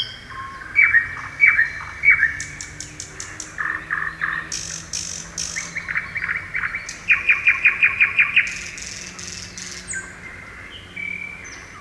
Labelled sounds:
Thrush Nightingale (Luscinia luscinia)
- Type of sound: song